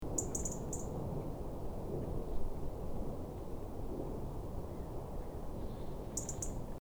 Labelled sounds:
European Robin (Erithacus rubecula)
- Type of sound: call
- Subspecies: melophilus
- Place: Great Britain (near Edith Weston), Rutland, England, United Kingdom
- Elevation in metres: 100
- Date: 2021-01-07 10:30